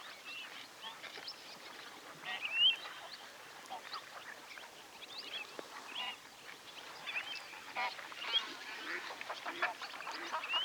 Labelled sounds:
Pacific Golden Plover (Pluvialis fulva)
- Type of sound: flight call